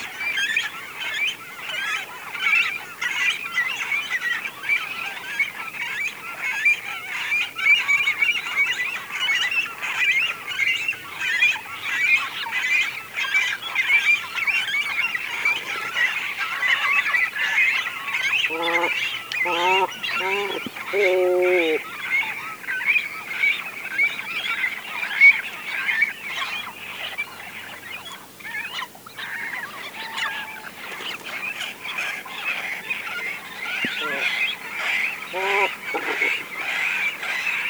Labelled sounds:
White-breasted Cormorant (Phalacrocorax lucidus)